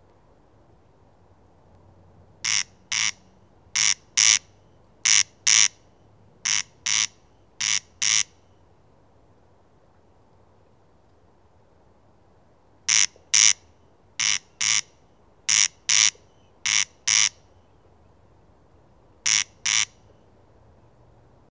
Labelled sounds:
Corn Crake (Crex crex)
- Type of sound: song